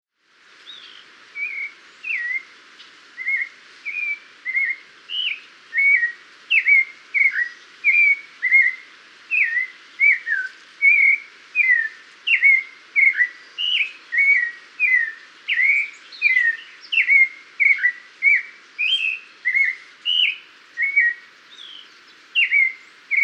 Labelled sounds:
Pale-vented Thrush (Turdus obsoletus)
- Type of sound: song
- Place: entrance road to Tapantí NP, Cartago, Costa Rica
- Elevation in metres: 1250
- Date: 2010-03-16 15:30